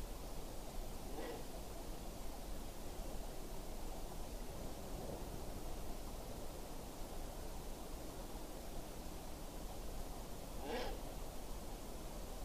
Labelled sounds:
Eurasian Eagle-Owl (Bubo bubo)